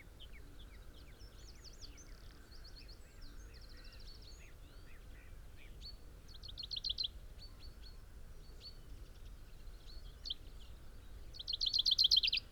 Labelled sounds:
Common Chaffinch (Fringilla coelebs)
- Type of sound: song